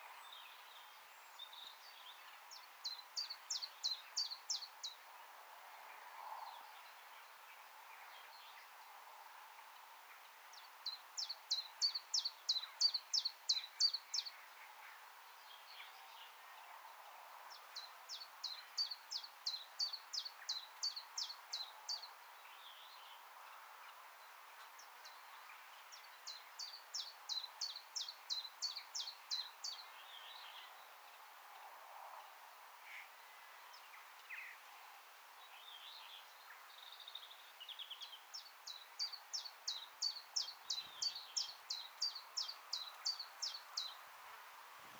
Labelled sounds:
Common Chiffchaff (Phylloscopus collybita)
- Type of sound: song
- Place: Great Britain (near Thrussington), Leicestershire, England, United Kingdom
- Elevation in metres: 60
- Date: 2020-06-13 17:14